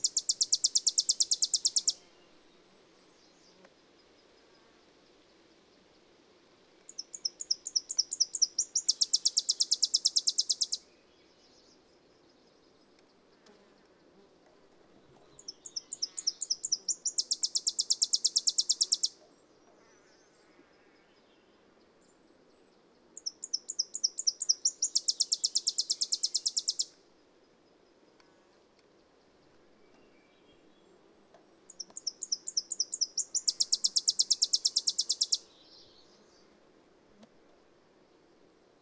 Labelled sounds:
Tennessee Warbler (Leiothlypis peregrina)
- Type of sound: song